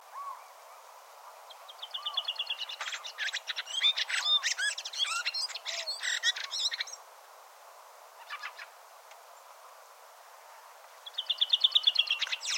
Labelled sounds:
Redwing (Turdus iliacus)
- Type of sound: song
- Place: Brensholmen, Tromsø, Troms, Norway
- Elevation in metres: 20
- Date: 2017-05-06 07:00
- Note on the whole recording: Zoom H5 Telinga stereo